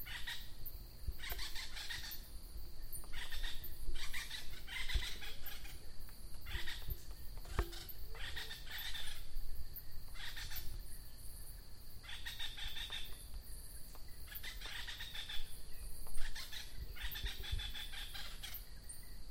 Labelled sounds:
Acorn Woodpecker (Melanerpes formicivorus)